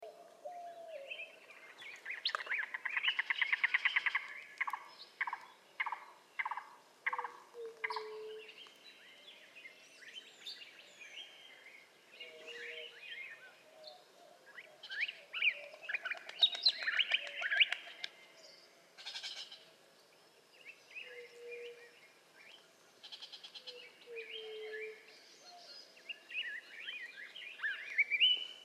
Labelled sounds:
Yellow-billed Cuckoo (Coccyzus americanus)
- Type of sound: call
- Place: Alamos, Sonora, Mexico
- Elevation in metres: 400
- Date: 2019-07-23 18:27
- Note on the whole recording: one call at start, slightly off mic at start, but close to good; it and another are heard faintly toward the end; Rancho El Rincon road; a.k.a. C. a. occidentalis